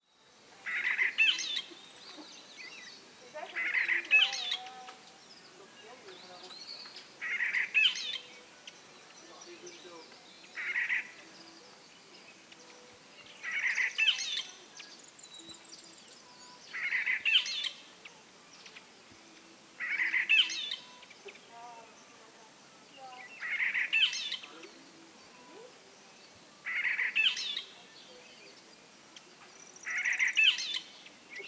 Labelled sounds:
Reunion Bulbul (Hypsipetes borbonicus)
- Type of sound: song
- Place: Route Forestière 11 des Makes, Saint-Louis, France
- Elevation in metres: 1300
- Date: 2017-10-08 18:00